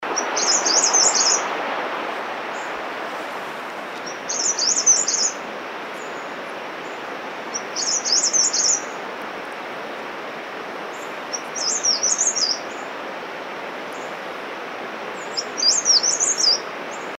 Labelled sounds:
Grey-hooded Warbler (Phylloscopus xanthoschistos)
- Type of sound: song
- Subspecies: jerdoni
- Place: Wangdue Valley, Bhutan
- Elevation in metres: 1800
- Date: 2012-11-08 10:00